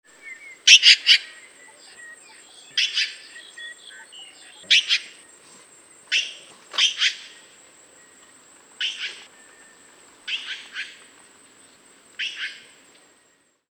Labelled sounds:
Red-billed Blue Magpie (Urocissa erythroryncha)
- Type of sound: call
- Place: Tmat Boey, Preah Vihear Province, Cambodia
- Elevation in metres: 70
- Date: 2012-12-27 16:32